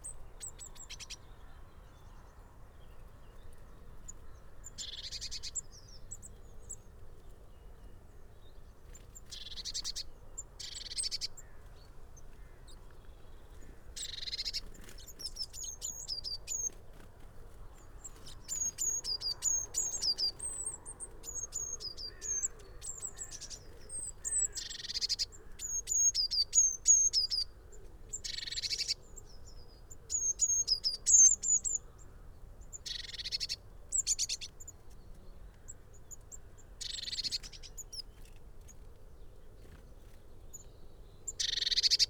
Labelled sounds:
Eurasian Blue Tit (Cyanistes caeruleus)